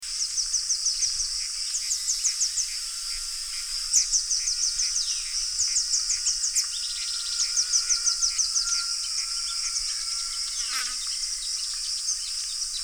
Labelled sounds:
Inambari Gnatcatcher (Polioptila attenboroughi)
- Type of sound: call, song
- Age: adult
- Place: Parque Nacional Mapinguari, Porto Velho, Rondônia, Brazil
- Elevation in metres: 120
- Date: 2013-11-28 08:39
- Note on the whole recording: Dois pares, vocalizando ativamente e em intensa atividade de forrageio, acompanhando bando misto de copa, a cerca de 35 metros de altura do solo. Interessante mencionar, como essa espécie é notavelmente rara e difícil de ser encontrada. Em quase 10 anos estudando aves nessa região de Rondônia, devo ter a encontrado, em menos de 10 ocasiões. As pouquíssimas gravações disponíveis na internet demonstram a sua raridade e difícil detecção em campo